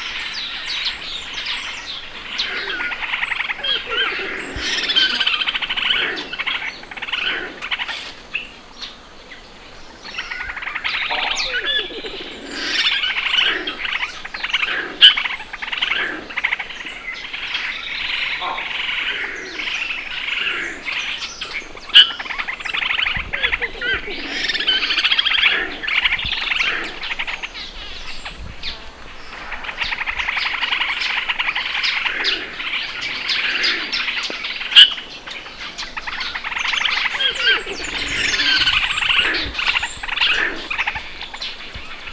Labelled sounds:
Black Crake (Zapornia flavirostra)
- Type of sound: call